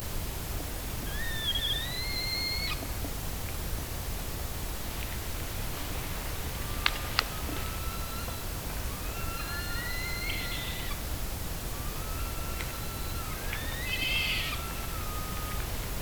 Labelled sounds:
Northern Saw-whet Owl (Aegolius acadicus)
- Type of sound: alarm call
- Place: Angeles Crest Highway, mile 44.4, San Gabriel Mountains, Los Angeles County, CA, United States
- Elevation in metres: 1500
- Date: 2012-11-28 00:16